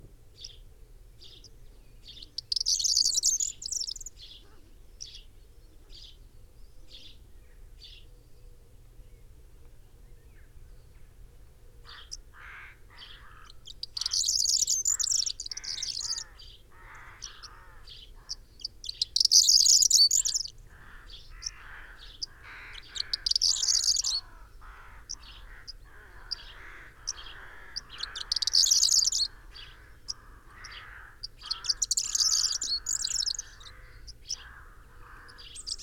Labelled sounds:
Corn Bunting (Emberiza calandra)
- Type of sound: song
- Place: Ryedale District (near West Lutton), North Yorkshire, England, United Kingdom
- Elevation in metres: 90
- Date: 2011-03-27 06:13